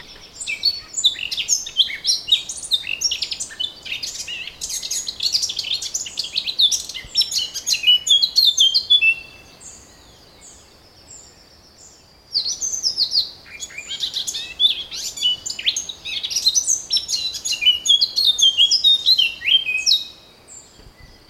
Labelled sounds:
Eurasian Blackcap (Sylvia atricapilla)
- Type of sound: song
- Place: Gmina Kampinos (near Gawartowa Wola), Powiat warszawski zachodni, mazowieckie, Poland
- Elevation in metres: 80
- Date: 2019-05-19 06:30